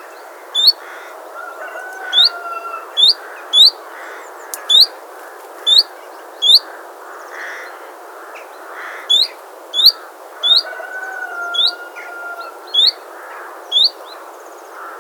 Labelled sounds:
Common Chiffchaff (Phylloscopus collybita)
- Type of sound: call